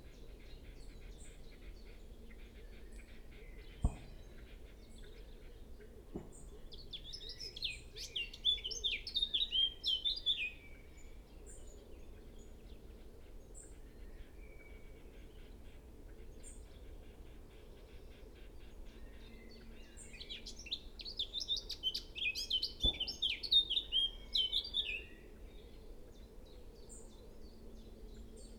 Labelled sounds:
Eurasian Blackcap (Sylvia atricapilla)
- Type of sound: song